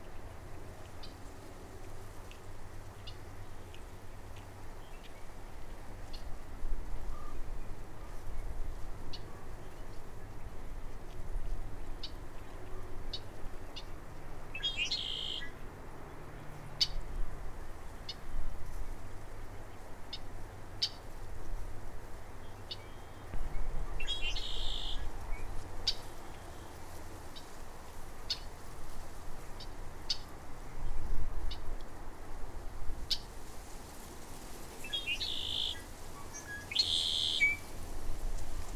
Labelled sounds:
Red-winged Blackbird (Agelaius phoeniceus)
- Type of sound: males Recorded on a Marantz PMD661 recorder using a Sennheiser ME66 microphone. playback-used:no